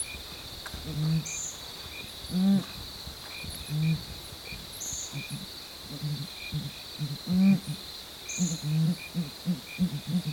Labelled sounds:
Pel's Fishing Owl (Scotopelia peli)
- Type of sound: duet
- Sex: female, male
- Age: adult
- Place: Blouberg Local Municipality (near Tokio), Central, Limpopo, South Africa
- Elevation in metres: 650
- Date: 2021-05-18 22:00
- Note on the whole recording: A pair calling and duetting for several hours on consecutive nights